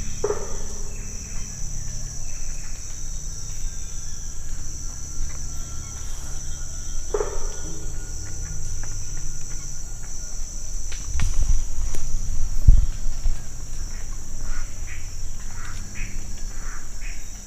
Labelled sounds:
Grey Antbird (Cercomacra cinerascens)
- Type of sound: song